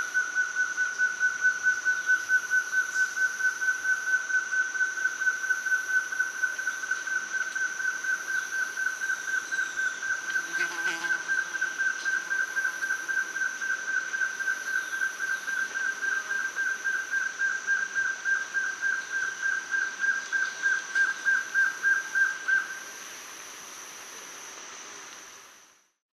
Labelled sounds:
Schwartz's Antthrush (Chamaeza turdina)
- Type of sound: song